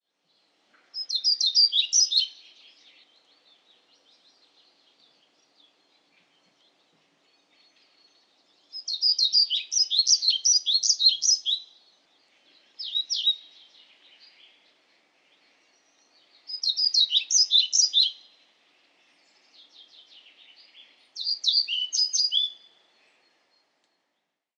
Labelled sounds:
European Pied Flycatcher (Ficedula hypoleuca)
- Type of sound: song
- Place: Östhammar, Östhammar Municipality, Uppsala län, Sweden
- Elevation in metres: 10
- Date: 2022-05-22 07:00